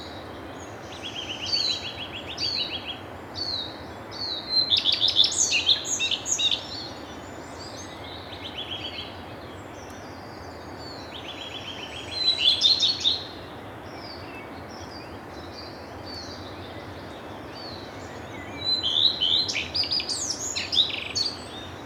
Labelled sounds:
Common Redstart (Phoenicurus phoenicurus)
- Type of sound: song